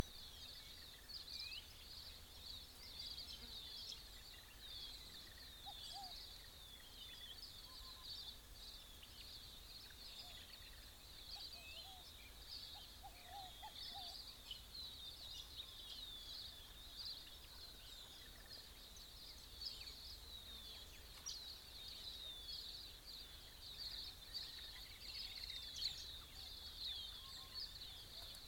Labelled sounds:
Canary White-eye (Zosterops luteus)
- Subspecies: luteus
- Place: Broome Bird Observatory - Malurus Trail, Shire of Broome, Western Australia, Australia
- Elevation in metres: 10
- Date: 2022-04-20 06:30